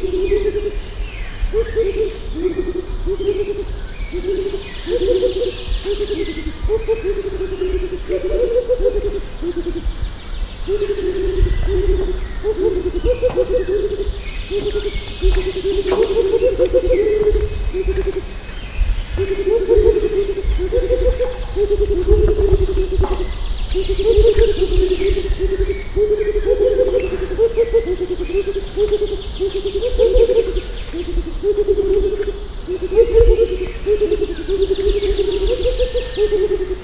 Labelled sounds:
Rufous Motmot (Baryphthengus martii)
- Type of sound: song